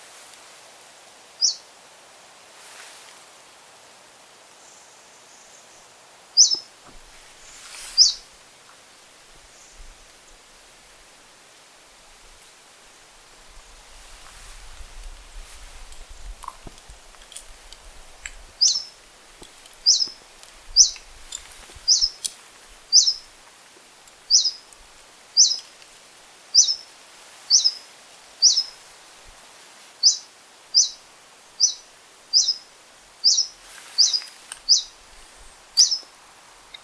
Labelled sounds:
Hume's Leaf Warbler (Phylloscopus humei)
- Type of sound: call
- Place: Mae Ai (near Malika), Mae Ai District, Chiang Mai, Thailand
- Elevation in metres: 1500
- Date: 2024-01-23 10:00